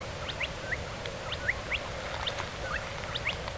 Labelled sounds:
Spotted Crake (Porzana porzana)
- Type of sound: call
- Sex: female
- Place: Poretskiy rayon, Chuvashia, Russian Federation
- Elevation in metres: 90
- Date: 2013-04-20 23:30